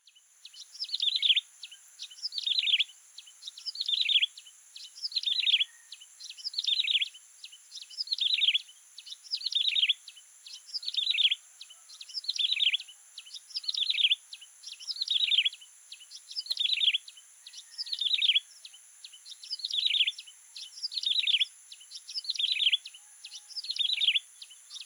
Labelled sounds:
Yellow-bellied Prinia (Prinia flaviventris)
- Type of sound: song
- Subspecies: delacouri
- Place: Nong Khamsen wetland, Vientiane Prefecture, Laos
- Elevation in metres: 170
- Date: 2021-04-02 07:50
- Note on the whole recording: Different bird than XC635642